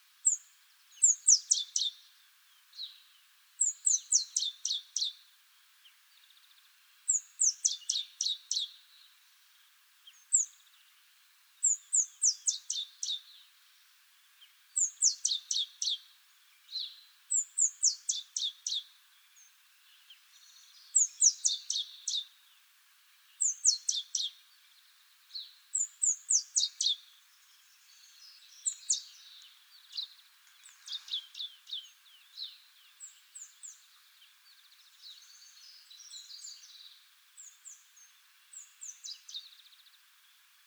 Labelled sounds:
Painted Whitestart (Myioborus pictus)
- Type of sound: begging call, call
- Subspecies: pictus
- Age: adult, juvenile
- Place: Rucker Canyon, Chiricahua Mountains, United States
- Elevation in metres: 1800
- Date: 2020-06-03 06:40
- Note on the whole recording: begging "song" of fledged, dependent juvenile Painted Redstart that is able to fly fairly well; also calls of an adult